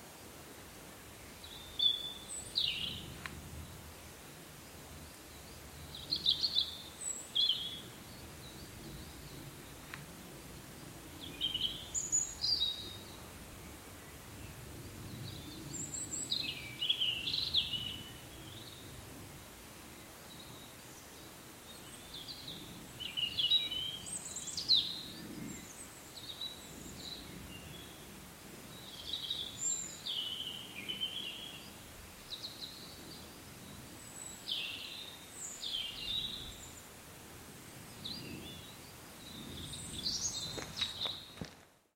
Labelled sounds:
European Robin (Erithacus rubecula)
- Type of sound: song